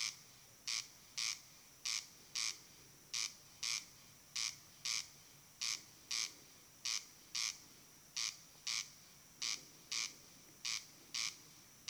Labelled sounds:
Corn Crake (Crex crex)
- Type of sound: call